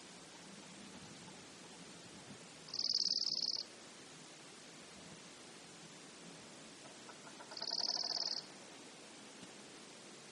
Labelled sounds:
Dark-eyed Junco (Junco hyemalis)
- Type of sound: song